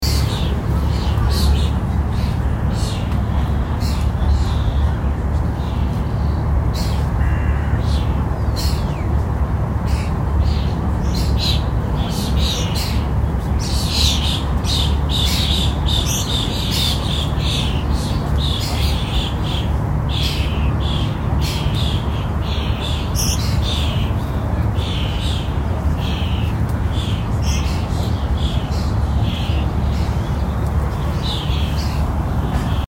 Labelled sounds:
Common Starling (Sturnus vulgaris)
- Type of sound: begging call
- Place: Paşalimanı (near İstanbul), Üsküdar, İstanbul, Turkey
- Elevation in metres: 60
- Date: 2021-05-18 18:30